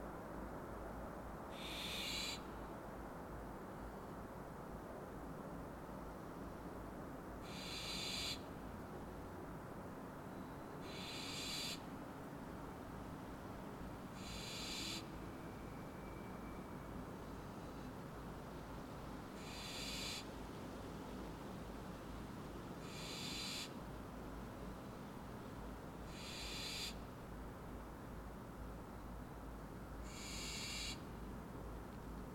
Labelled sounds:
Western Barn Owl (Tyto alba)